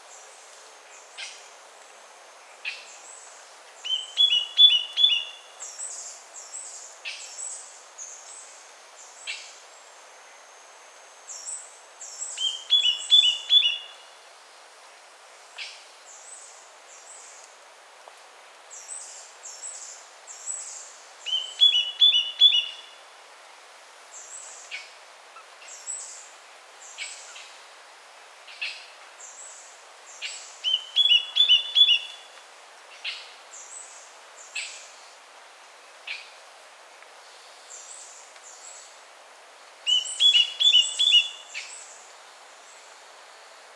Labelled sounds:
Willis's Antbird (Cercomacroides laeta)